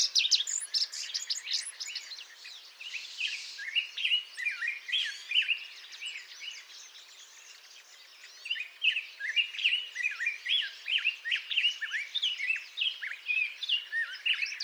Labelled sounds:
Black-headed Grosbeak (Pheucticus melanocephalus)
- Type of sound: song